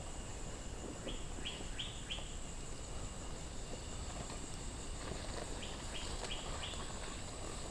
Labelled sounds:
Finsch's Rufous Thrush (Stizorhina finschi)
- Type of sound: alarm call
- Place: Ankasa NP Ghana, Ghana
- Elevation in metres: 40
- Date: 2022-03-29 11:00